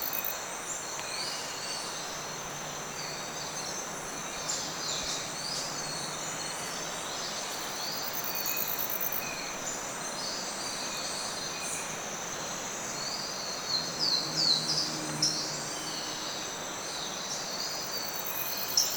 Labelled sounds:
Buff-rumped Warbler (Myiothlypis fulvicauda)
- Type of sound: song